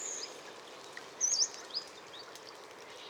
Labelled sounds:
Yellow-browed Warbler (Phylloscopus inornatus)
- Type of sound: call
- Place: Herblay, Val-d'Oise, Île-de-France, France
- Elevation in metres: 20
- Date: 2020-11-29 08:00